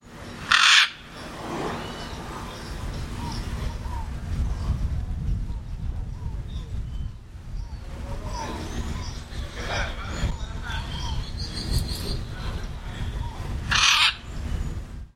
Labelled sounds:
Scarlet Macaw (Ara macao)
- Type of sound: call
- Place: Modulos de Apure, Venezuela
- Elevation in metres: 90
- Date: 2010-03-21 00:00